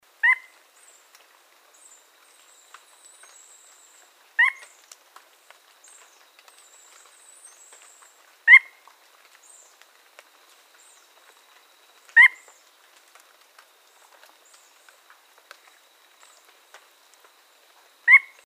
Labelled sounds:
Rufous-vented Tapaculo (Scytalopus femoralis)
- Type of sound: call
- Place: Paty Trail, Huanuco, Peru
- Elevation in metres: 2200
- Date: 2009-12-09 10:00